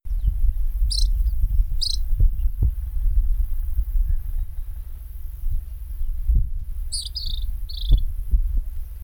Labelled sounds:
Grey Kingbird (Tyrannus dominicensis)
- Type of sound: song
- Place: Finca Bayano (La Jagua Marsh), Panama
- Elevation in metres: 0
- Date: 2018-01-12 11:05
- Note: Two Grey Kingbirds foraging about 20 m from me. A few minutes later, one flew up to chase away a White-tailed Kite: quite a show with two agile birds of different sizes, both just white, grey, and black